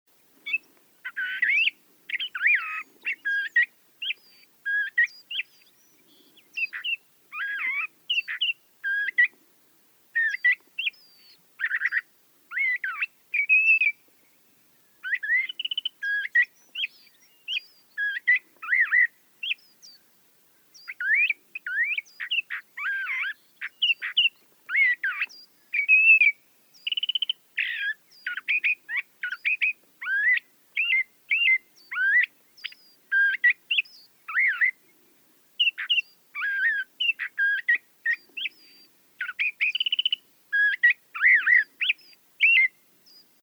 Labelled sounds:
Crissal Thrasher (Toxostoma crissale)
- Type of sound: song
- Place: San Bernardino County, California, United States
- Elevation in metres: 1100
- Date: 2016-01-21 08:10
- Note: bird perched up singing for nearly 15 minutes approx 60m away